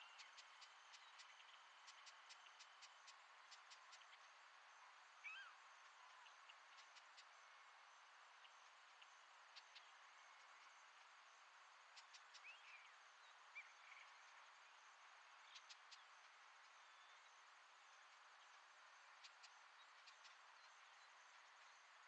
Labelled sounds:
Marsh Wren (Cistothorus palustris)
- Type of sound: call
- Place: Timnath Reservoir, Larimer County, Colorado, United States
- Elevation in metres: 1500
- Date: 2016-08-09 07:40